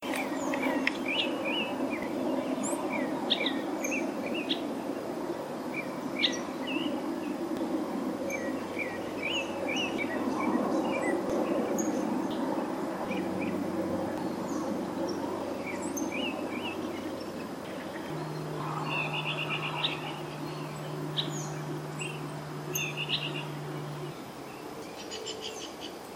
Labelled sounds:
Pale-breasted Thrush (Turdus leucomelas)
- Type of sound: call, song
- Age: adult
- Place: Parque Estadual Altamiro de Moura Pacheco, Goianápolis, Goiás, Brazil
- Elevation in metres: 800
- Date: 2022-08-13 7:24